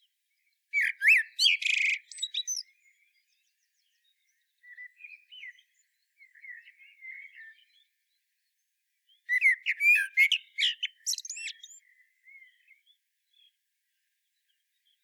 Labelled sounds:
Common Blackbird (Turdus merula)
- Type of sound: song